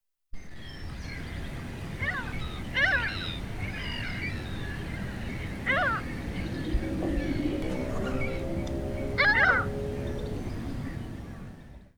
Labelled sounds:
Mediterranean Gull (Ichthyaetus melanocephalus)
- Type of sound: flight call
- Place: Pagham Harbour, nr Church Norton, West Sussex, England, United Kingdom
- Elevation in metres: 10
- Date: 2017-06-13 13:30